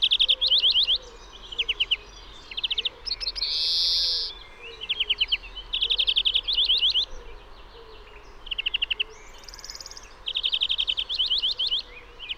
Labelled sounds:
European Greenfinch (Chloris chloris)
- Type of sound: song